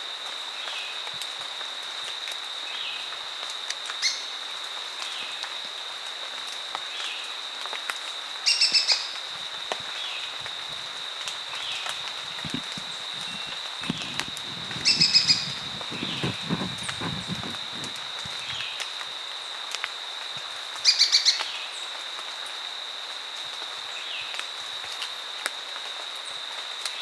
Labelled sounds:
White-throated Spadebill (Platyrinchus mystaceus)
- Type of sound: song